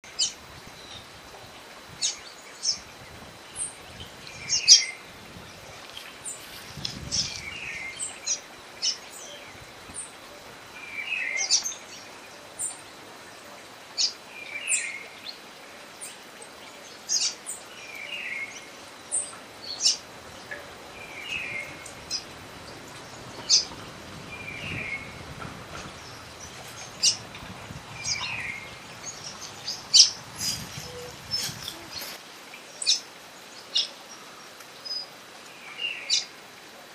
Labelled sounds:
Red-cowled Cardinal (Paroaria dominicana)
- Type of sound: song
- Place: Reserva do Setor Sítio de Recreio Caraíbas-Goiânia, Goiás, Brazil
- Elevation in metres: 750
- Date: 2018-04-09 10:30